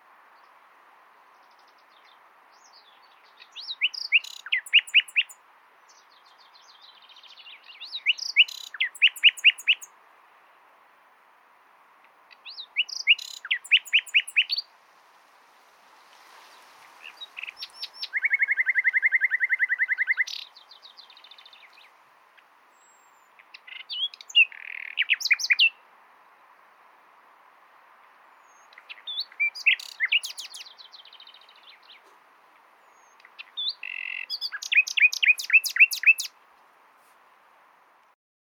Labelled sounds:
Common Nightingale (Luscinia megarhynchos)
- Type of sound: song